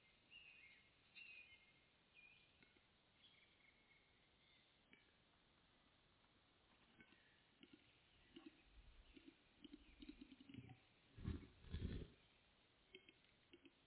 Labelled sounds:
Western Capercaillie (Tetrao urogallus)
- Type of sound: song